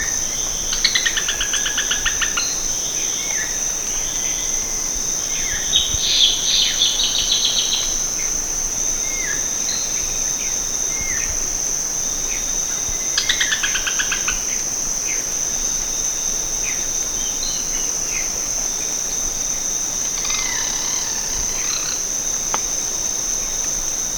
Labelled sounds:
White-cheeked Tody-Flycatcher (Poecilotriccus albifacies)
- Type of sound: call
- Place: Pantiacolla, Peru
- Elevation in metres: 440
- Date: 2014-07-25 11:30
- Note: Calling from Guadua bamboo